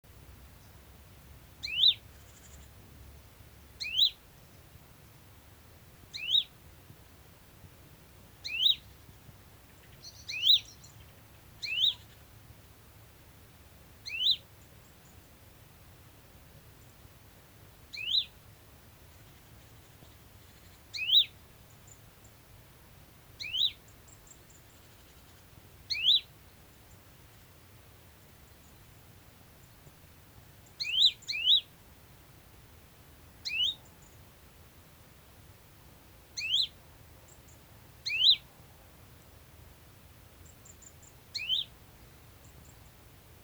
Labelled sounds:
Great Tit (Parus major)
- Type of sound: call, imitation
- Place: Almofala, Figueira de Castelo Rodrigo, Guarda, Portugal
- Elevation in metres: 600
- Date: 2019-01-05 09:30